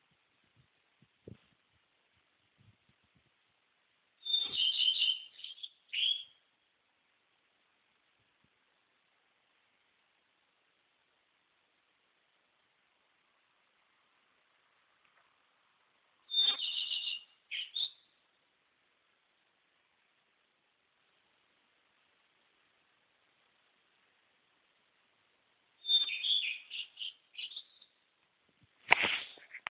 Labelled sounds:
Common Redstart (Phoenicurus phoenicurus)
- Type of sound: song